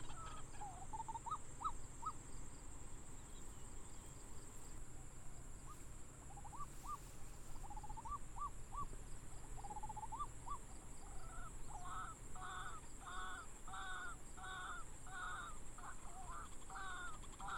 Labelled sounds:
White-breasted Waterhen (Amaurornis phoenicurus)